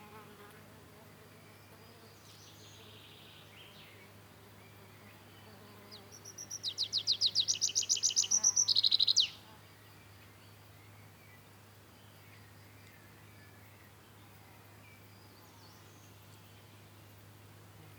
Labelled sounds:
Tree Pipit (Anthus trivialis)
- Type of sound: song